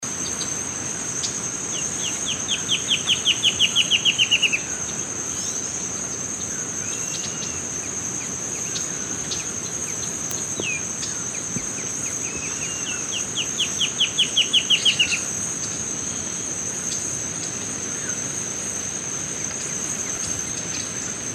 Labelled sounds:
Moustached Antwren (Myrmotherula ignota)
- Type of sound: song
- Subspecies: ignota
- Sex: male
- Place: Esmeraldas: Humedal de Yalare, Ecuador
- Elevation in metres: 20
- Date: 2000-01-05